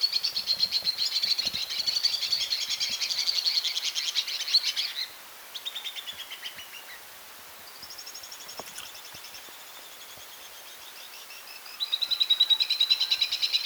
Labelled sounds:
White-throated Swift (Aeronautes saxatalis)
- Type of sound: call